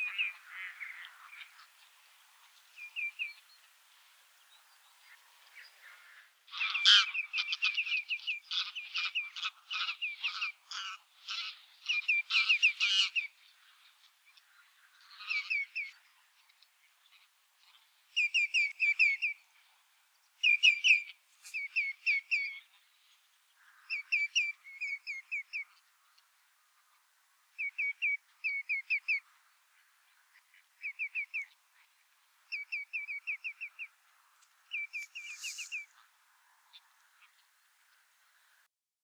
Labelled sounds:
Common Greenshank (Tringa nebularia)